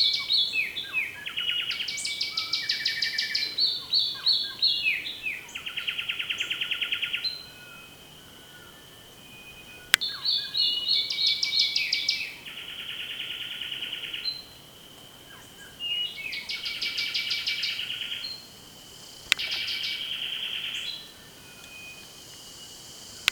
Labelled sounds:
Sepia-brown Wren (Cinnycerthia olivascens)
- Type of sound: song